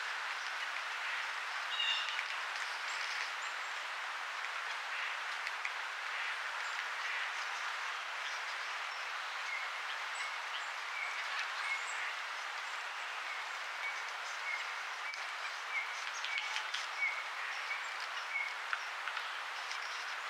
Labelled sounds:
Blue Jay (Cyanocitta cristata)
- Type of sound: call
- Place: Arlington Reservoir, Lexington, Middlesex County, Massachusetts, United States
- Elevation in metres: 50
- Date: 2015-11-16 10:15
- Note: Three distinct call types (two typical and one atypical) from multiple birds. Recording amplified and filtered for clarity. Other sounds spliced out